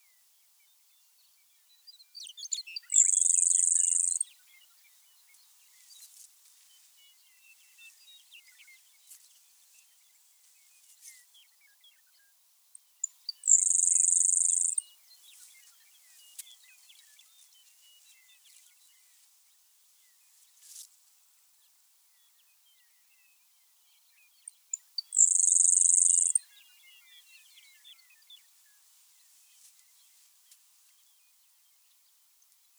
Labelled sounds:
Grasshopper Sparrow (Ammodramus savannarum)
- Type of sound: song
- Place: Boulder, Boulder County, Colorado, United States
- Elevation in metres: 1600
- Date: 2015-05-30 06:37
- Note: One of several Grasshopper Sparrows singing north of White Rocks crossing at Boulder Creek. Possibly the same individual as in XC246744